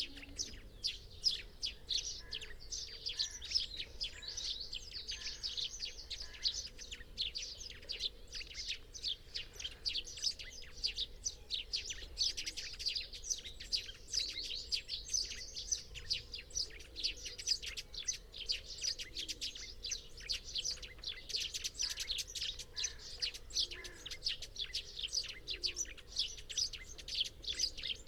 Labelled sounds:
Eurasian Tree Sparrow (Passer montanus)
- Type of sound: call